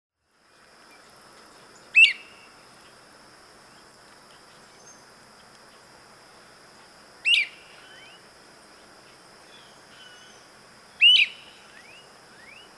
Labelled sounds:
Great Crested Flycatcher (Myiarchus crinitus)
- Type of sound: call
- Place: Malabar Scrub Sanctuary, Malabar, Brevard County, Florida, United States
- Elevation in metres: 10
- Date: 2018-04-04 08:15